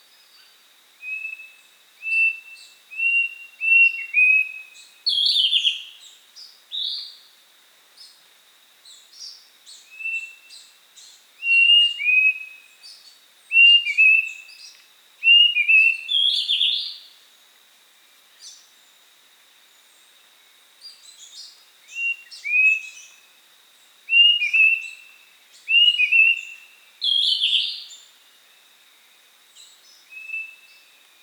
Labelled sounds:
Rusty-breasted Cuckoo (Cacomantis sepulcralis)
- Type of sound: song